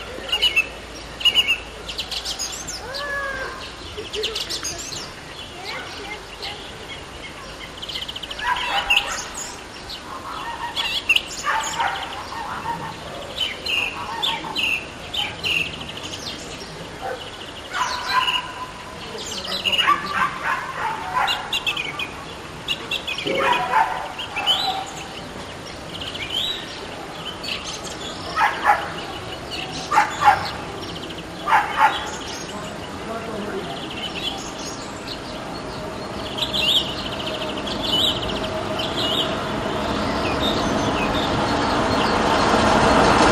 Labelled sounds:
Song Thrush (Turdus philomelos)
- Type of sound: song